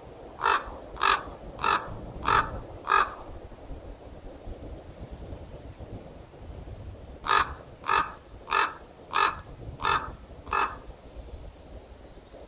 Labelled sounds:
Northern Raven (Corvus corax)
- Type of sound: call